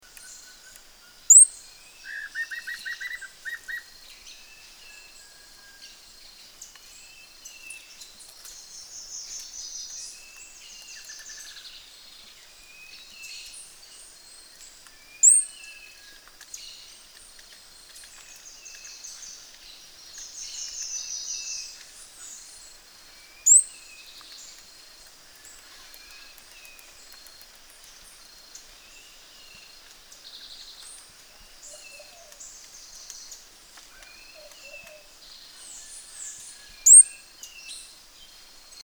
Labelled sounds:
Lafresnaye's Piculet (Picumnus lafresnayi)
- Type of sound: call
- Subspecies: lafresnayi
- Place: Miazi, Zamora-Chinchipe, Ecuador
- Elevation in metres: 940
- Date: 2011-08-15 08:10
- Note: natural vocalization; calls from a female-plumaged bird in a large mixed flock